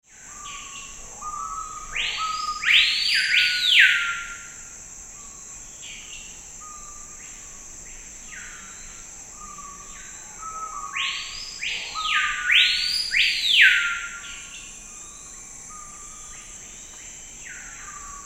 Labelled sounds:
Screaming Piha (Lipaugus vociferans)
- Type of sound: song
- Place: Tauary, Tefé, State of Amazonas, Brazil
- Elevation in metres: 60
- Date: 2017-09-13 08:45